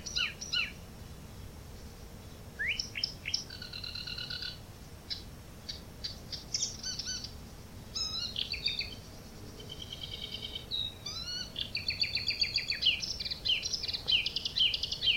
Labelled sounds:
Marsh Warbler (Acrocephalus palustris)
- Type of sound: song